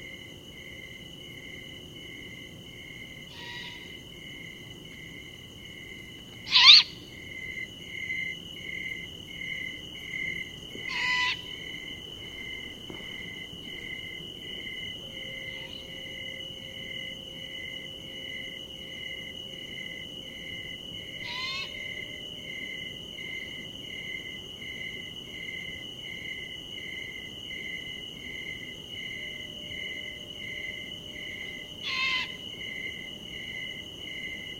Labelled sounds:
Great Horned Owl (Bubo virginianus)
- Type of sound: begging call